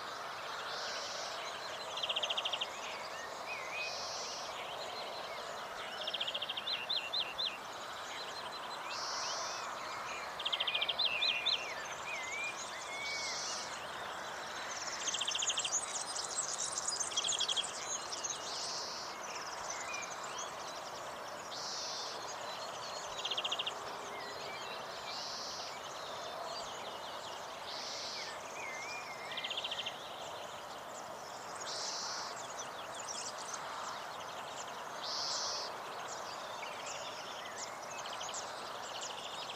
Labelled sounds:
European Greenfinch (Chloris chloris)
- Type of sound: song